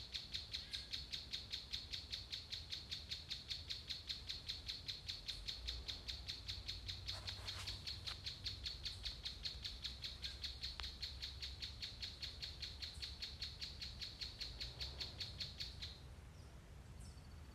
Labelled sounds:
Mouse-colored Tapaculo (Scytalopus speluncae)
- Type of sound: song